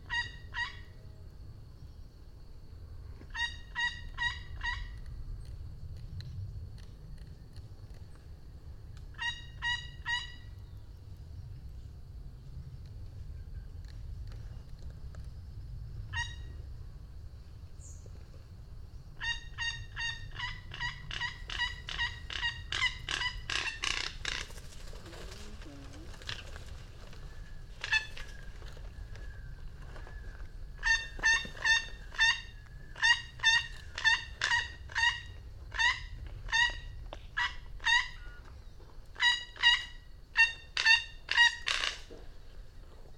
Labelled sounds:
Plate-billed Mountain Toucan (Andigena laminirostris)
- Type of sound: song